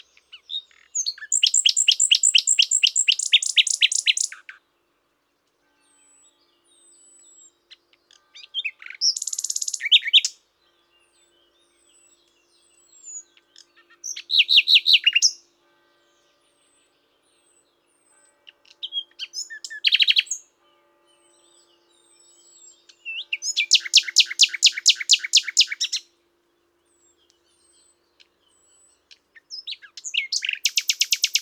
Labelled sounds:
Common Nightingale (Luscinia megarhynchos)
- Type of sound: song